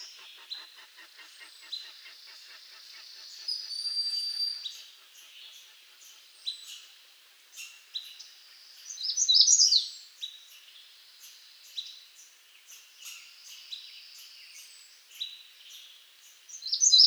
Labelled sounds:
Broad-winged Hawk (Buteo platypterus)
- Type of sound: call